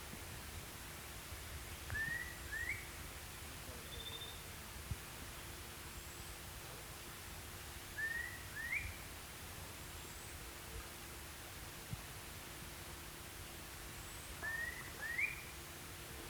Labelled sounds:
Santa Marta Antpitta (Grallaria bangsi)
- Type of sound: song